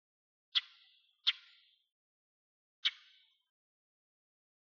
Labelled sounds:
Rusty Blackbird (Euphagus carolinus)
- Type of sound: call
- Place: Cape Cod (near Falmouth), Barnstable County, Massachusetts, United States
- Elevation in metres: 20
- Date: 2021-10-23 09:00
- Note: "Check" Call